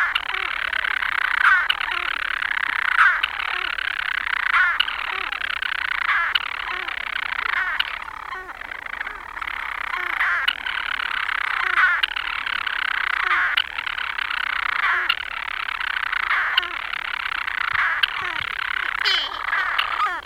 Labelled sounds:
European Storm Petrel (Hydrobates pelagicus)